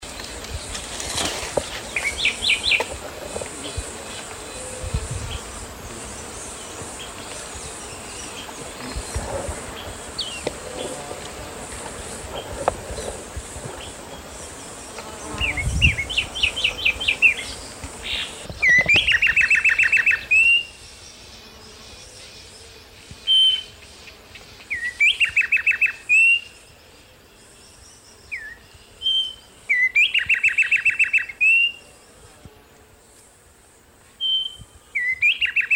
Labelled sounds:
Black-striped Sparrow (Arremonops conirostris)
- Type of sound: song
- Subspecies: pastazae
- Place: Ecuador Pastaza: Isla Sharamentsa, Río Pastaza, Ecuador
- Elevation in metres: 180
- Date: 1996-10-23 09:30